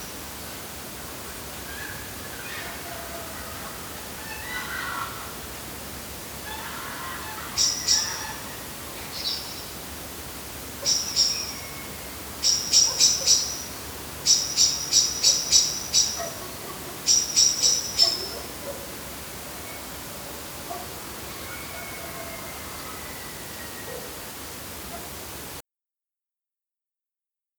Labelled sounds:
Common Blackbird (Turdus merula)
- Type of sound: alarm call